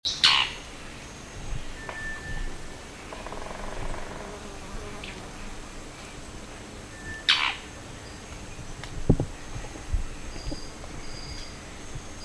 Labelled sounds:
Buff-throated Foliage-gleaner (Automolus ochrolaemus)
- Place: PNN Chiribiquete, cunaré- Amú, Colombia
- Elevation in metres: 350
- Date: 2001-01-02